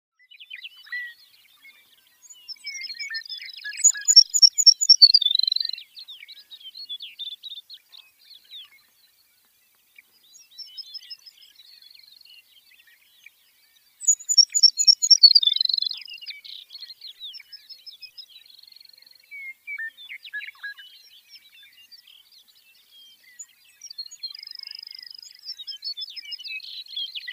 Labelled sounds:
Baird's Sparrow (Centronyx bairdii)
- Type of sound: song
- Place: BLM grasslands, north of Glasgow, Valley County, Montana, United States
- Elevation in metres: 850
- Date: 2015-06-05 05:39